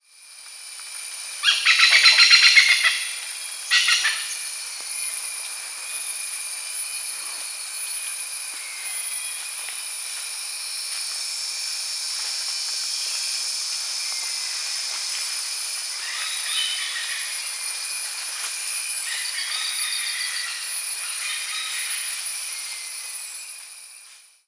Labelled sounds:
Oriental Pied Hornbill (Anthracoceros albirostris)
- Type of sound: call
- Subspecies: albirostris
- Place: Ulu Muda, Malaysia
- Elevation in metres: 120
- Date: 2017-08-29 14:00